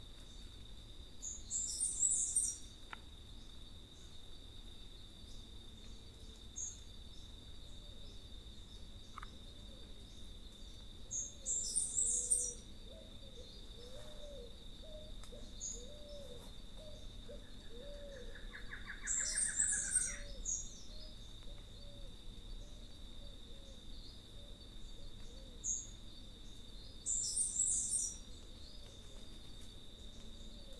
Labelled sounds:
Sooty Grassquit (Asemospiza fuliginosa)
- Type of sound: song
- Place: Botucatu, São Paulo, Brazil
- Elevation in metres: 850
- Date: 2018-06-02 06:00